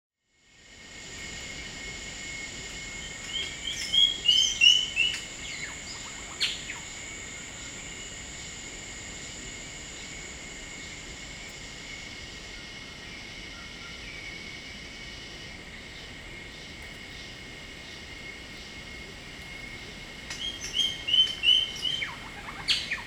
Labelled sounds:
Tooth-billed Bowerbird (Scenopoeetes dentirostris)
- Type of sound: imitation, song, mimicry/imitation
- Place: Tully Falls National Park, Queensland, Australia
- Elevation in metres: 900
- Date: 2020-01-19 09:00